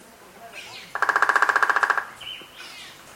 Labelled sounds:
Yucatan Woodpecker (Melanerpes pygmaeus)
- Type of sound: drumming
- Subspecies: tysoni
- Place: Roland's Garden Guesthouse, Guanaja, Bay Islands, Honduras
- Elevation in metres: 30
- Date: 2017-03-20 11:30